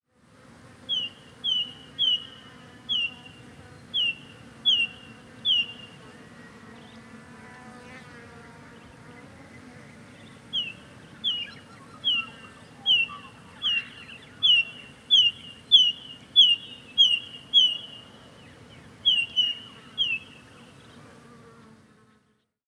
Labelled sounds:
Yellow-throated Miner (Manorina flavigula)
- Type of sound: call
- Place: Yathong Nature Reserve, Eastern Boundary, New South Wales, Australia
- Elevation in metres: 190
- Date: 2021-10-06 08:00